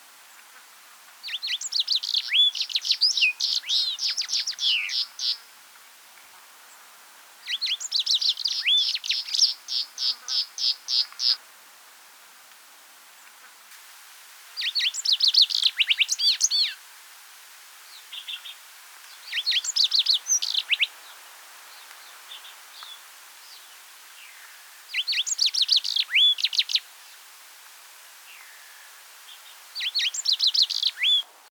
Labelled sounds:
Brimstone Canary (Crithagra sulphurata)
- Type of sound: song